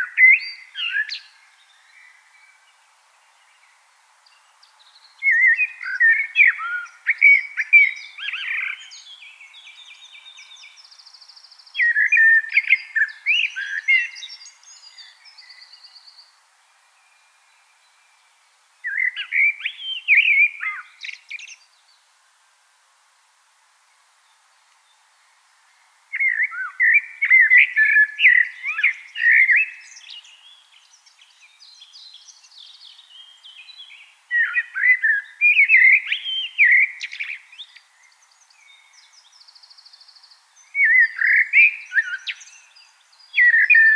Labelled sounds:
Common Blackbird (Turdus merula)
- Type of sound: song